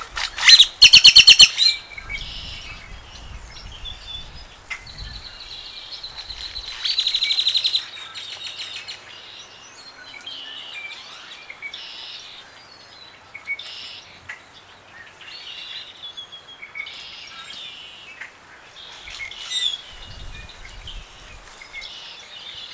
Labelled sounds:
Great-tailed Grackle (Quiscalus mexicanus)
- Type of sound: song
- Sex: male
- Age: adult
- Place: eBird hotspot: Hold Paradise Pond, United States
- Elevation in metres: 0
- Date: 2023-04-16 11:30
- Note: Recorded with my ZOOM H5 Handy Recorder and High Pass Filter applied with Audacity. Sitting in a tree just 2 meters from me. Other grackles and Red-winged Blackbirds in the Background